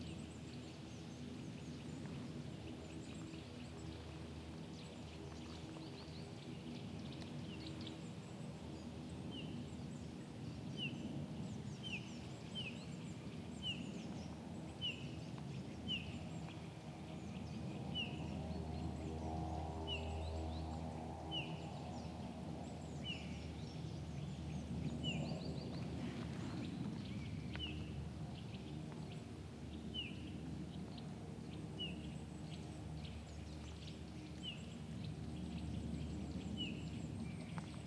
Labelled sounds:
Eurasian Bullfinch (Pyrrhula pyrrhula)